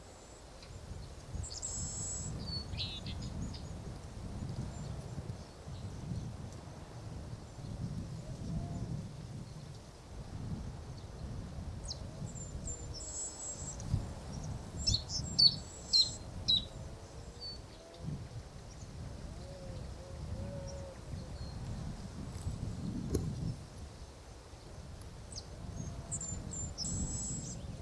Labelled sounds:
White-browed Blackbird (Leistes superciliaris)
- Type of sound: flight call, song
- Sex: male
- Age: adult
- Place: Primero de Mayo, Uruguay, Entre Ríos, Argentina
- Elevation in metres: 50
- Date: 2022-10-10 18:00